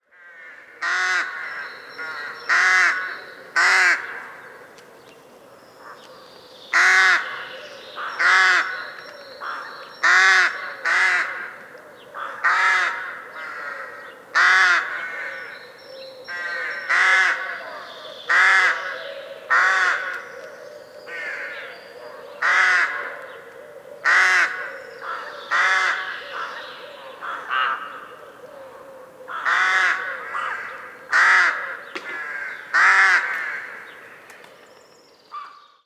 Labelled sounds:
Rook (Corvus frugilegus)
- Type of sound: begging call, call
- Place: Tychy Cyganerii (near Tychy), Tychy, Śląskie, Poland
- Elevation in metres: 260
- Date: 2021-04-25 06:10